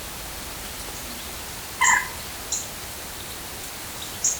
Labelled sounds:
Common Moorhen (Gallinula chloropus)
- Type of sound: call
- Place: Santa Maria, Tavira, Faro, Portugal
- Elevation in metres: 10
- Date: 2018-10-18 14:55